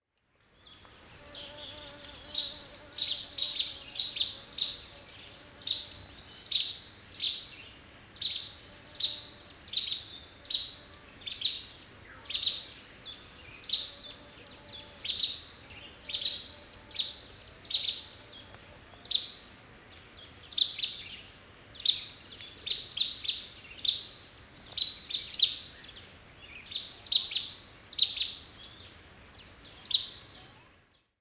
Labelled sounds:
Rufescent Prinia (Prinia rufescens)
- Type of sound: call
- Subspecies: beavani
- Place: Thikhong Substation, Thung Yai Naresuan Wildlife Sanctuary, Thailand
- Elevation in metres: 800
- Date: 2017-12-09 09:00